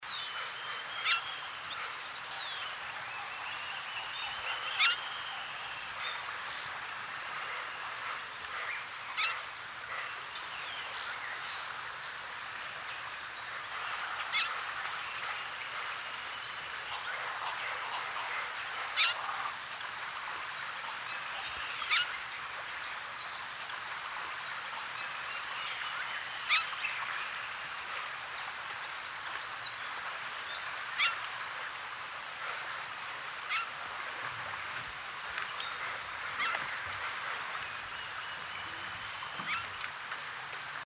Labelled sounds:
Crimson-fronted Cardinal (Paroaria baeri)
- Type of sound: call
- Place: Barreira do Campo, Rio Araguaia, Santana do Araguaia, Pará, Brazil
- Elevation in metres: 170
- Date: 2004-04-28 9:30
- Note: DCB 470-19, natural and after play-back